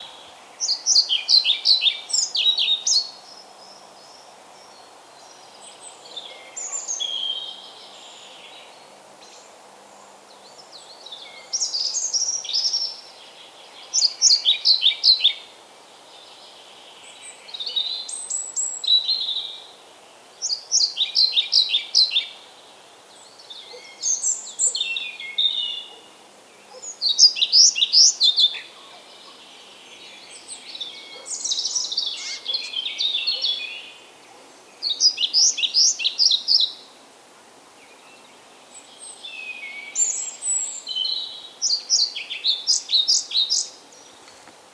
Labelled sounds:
European Pied Flycatcher (Ficedula hypoleuca)
- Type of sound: song
- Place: Kalmthout, Antwerp, Flanders, Belgium
- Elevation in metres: 20
- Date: 2021-04-25 00:00